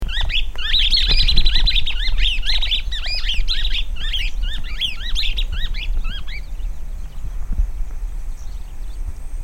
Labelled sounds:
Chapada Flycatcher (Guyramemua affine)
- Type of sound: song
- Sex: male
- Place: Palmas, Tocantins, Brazil
- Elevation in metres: 500
- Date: 2009-12-16 11:30